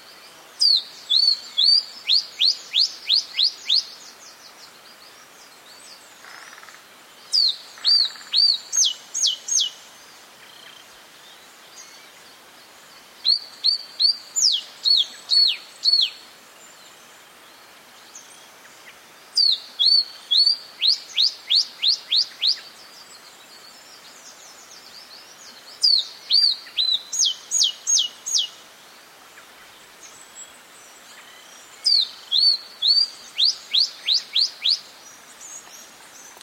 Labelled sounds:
White-rimmed Brushfinch (Atlapetes leucopis)